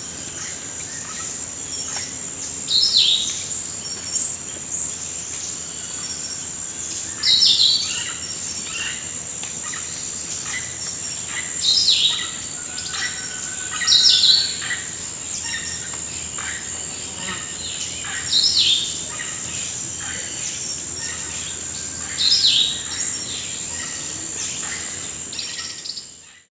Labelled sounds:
Lesser Greenlet (Pachysylvia decurtata)
- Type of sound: song